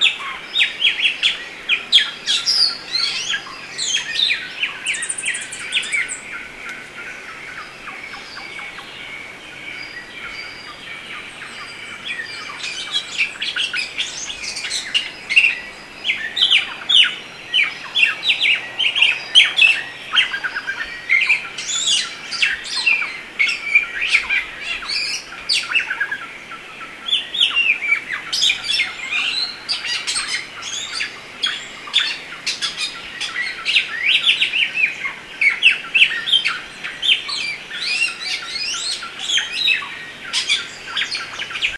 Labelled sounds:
Bare-throated Whistler (Pachycephala nudigula)
- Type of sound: song